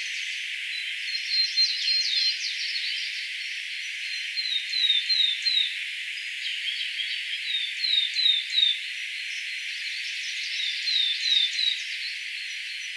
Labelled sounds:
Willow Tit (Poecile montanus)
- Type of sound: song